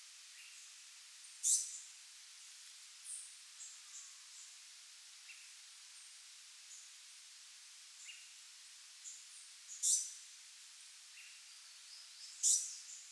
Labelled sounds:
Black-cheeked Gnateater (Conopophaga melanops)
- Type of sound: alarm call
- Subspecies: melanops
- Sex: male
- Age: adult
- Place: Tijuca National Park, Rio de Janeiro, RJ, Brazil
- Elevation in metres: 600
- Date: 2023-07-22